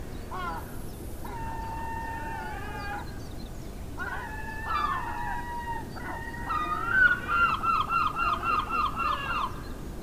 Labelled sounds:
European Herring Gull (Larus argentatus)
- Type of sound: call
- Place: 's-Gravenzande, Westland, Zuid-Holland, Netherlands
- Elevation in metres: 0
- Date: 2021-06-13 05:25